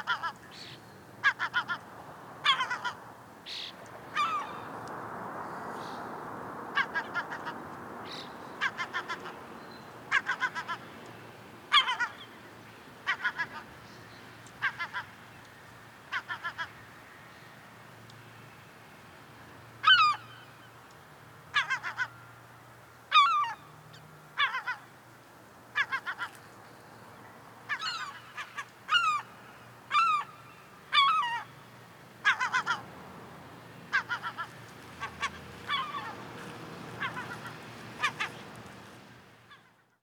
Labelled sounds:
Glaucous Gull (Larus hyperboreus)
- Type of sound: call